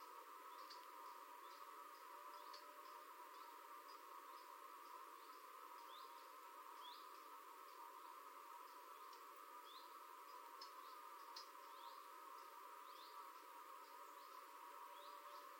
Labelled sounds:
Eurasian Blackcap (Sylvia atricapilla)
- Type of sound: alarm call, call
- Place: Bobingen / Schwettinger -in Bayern, Germany
- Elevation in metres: 500
- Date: 2019-09-04
- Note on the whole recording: alarm call & nasal call -- recorded in a riverside forest of a pond, beneath a creek -- sound was trapped -- ...for 4 days between 5,00-19,30 h MEZ..and between 21,00-4,30 h MEZ...EACH DAY -{{ the analyze of the birds is not shure...couse no bird seen }} background noise is strong the little creek beneath my recorder & some wind & wood worker ....and farer away traffic noise , sorry. date/time now: Wednesday 4.9.19--05,00-12,20 a clock MEZ here: ----- originaly cut is XC509235 ---- from 01:39 - 02:40 min. ...is to hear the nasal call. same bird with nasal call, here: XC508476 and XC509410 place: ( KUSAwoidMITTEbiotogebieNpondCREEK ). ..the complete birds of THIS 4 days-place-session, see here: all birds...from monday2.9.19-thursday5.9.19 . generally to all IDs said: please when you use heaadphones..don't turn on so loud the sound...couse the squirrels on my recorder and the Ardea cinerea moving in the creek ....can be very loud! the problem of "teck teck calls : see here the disscussion with ulf e. ... and further said bodo s . : "Nach meiner Erfahrung sind Mönchs- und Klappergrasmücke bei diesem Ruftyp kaum akustisch sicher zu unterscheiden. Und das auch im Feld und nicht nur in der Konserve (wegen eventueller Verfälschung durch Aufnahmegerät und/oder Bearbeitung). Bei den ganz "klaren" und "harten" Rufen (klingt wirklich als wenn man Kieselsteine aneinander schlägt) kann man sich ziemlich sicher sein, dass es eine Mönchsgrasmücke ist. Zumindest hatte ich diese noch nie bei optisch bestimmten Klappergrasmücken. Die Variation der Mönche geht aber bis zu dem, was man allgemein als typisch für Klappergrasmücken bezeichnet. Umgekehrt erreichen letztere aber anscheinend nicht ganz die oben beschriebenen Mönchstöne. Die Variation/Abweichung vom "richtigen" Ton nimmt bei den Mönchen im Spätsommer/Frühherbst zu. Nach meiner Erfahrung sind es oft weibchenfabige /Jungvögel, die am meisten Richtung Klappergrasmücke tendieren. Das ist für Meldungen nicht unproblematisch, weil der Zeitraum mit dem Zuggipfel der Klappergrasmücken zusammenfällt. Meist gibt es aber nur eine akustische Bestimmung. Man sollte nach Möglichkeit aber warten, bis man zumindest eine weiße Kehle im Gebüsch aufblitzen sieht. Ich bin skeptisch, ob eine realitätsnahe Auswertung des Durchzuges von Klappergrasmücken (besonders ab September) überhaupt nach Meldungen (z. B. bei ornitho) möglich ist. Ich befürchte auch, dass sich überdurchschnittlich viele Fehlbestimmungen in der Datenbank xeno-canto verbergen. Die ist bei der Bestimmung also nur bedingt eine Hilfe". ( examptTecK2$$%55UB ) if you are interressted in all "teck teck call" cuts here of my timer-session, please see here: all cuts...problem of 'teck calls